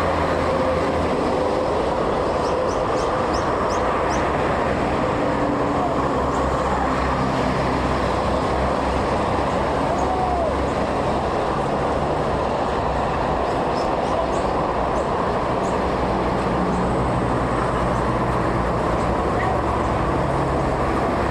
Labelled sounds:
Silver-eared Honeyeater (Lichmera alboauricularis)
- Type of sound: call